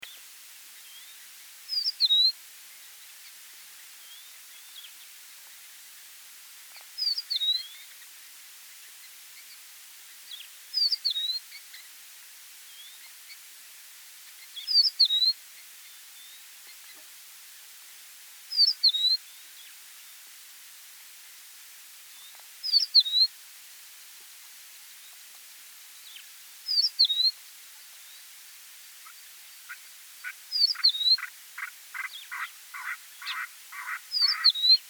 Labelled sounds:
Rufous-naped Lark (Mirafra africana)
- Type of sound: song
- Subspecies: transvaalensis
- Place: Faan Meintjes Nature Reserve (near Klerksdorp), Southern DC, North West, South Africa
- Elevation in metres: 1400
- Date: 2019-10-28 05:20